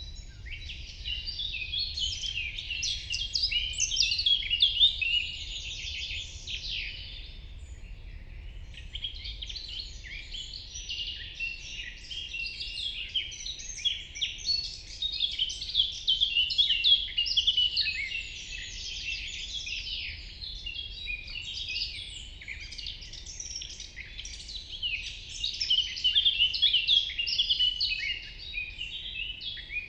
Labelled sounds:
Eurasian Blackcap (Sylvia atricapilla)
- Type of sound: song